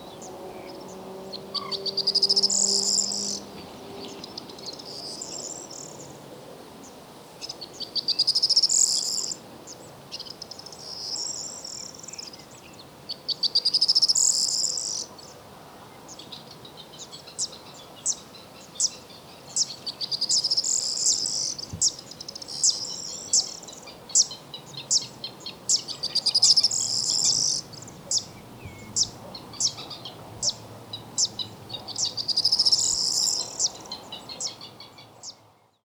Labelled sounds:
Corn Bunting (Emberiza calandra)
- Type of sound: song